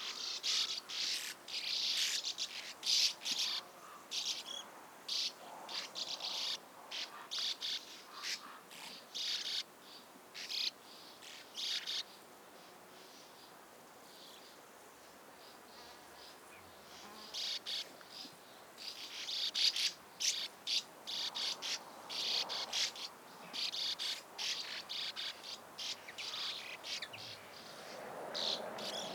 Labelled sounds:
Sand Martin (Riparia riparia)